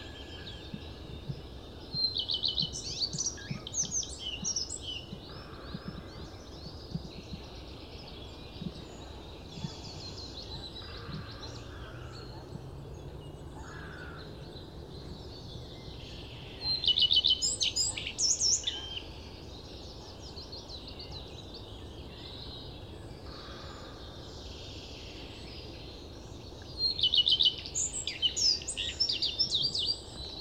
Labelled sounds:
Common Redstart (Phoenicurus phoenicurus)
- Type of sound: song